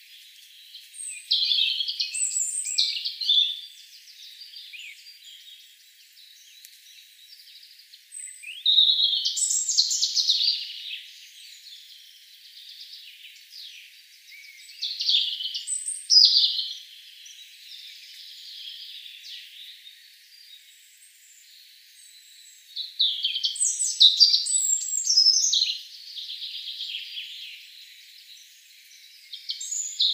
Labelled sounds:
European Robin (Erithacus rubecula)
- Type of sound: song